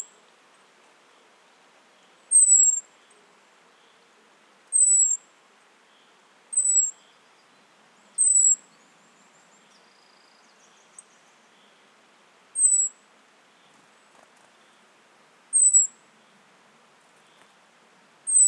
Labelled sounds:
European Robin (Erithacus rubecula)
- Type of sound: alarm call